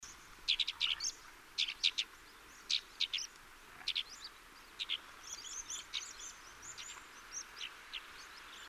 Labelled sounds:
Alpine Accentor (Prunella collaris)
- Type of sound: call
- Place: Sibiu, Romania
- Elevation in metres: 1900
- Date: 2003-08-26 10:00